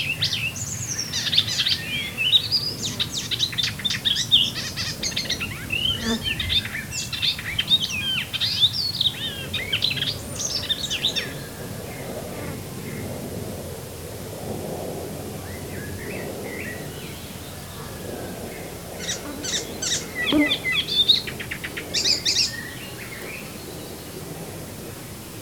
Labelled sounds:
Icterine Warbler (Hippolais icterina)
- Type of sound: song